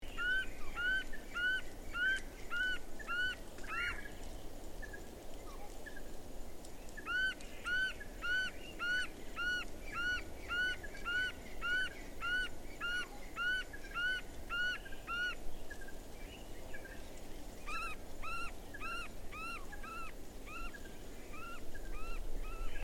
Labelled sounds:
Common Scimitarbill (Rhinopomastus cyanomelas)
- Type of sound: song
- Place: Tent with a view' lodge, Saadani, Tanzania
- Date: 2008-01-06
- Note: bird flies away at end of recording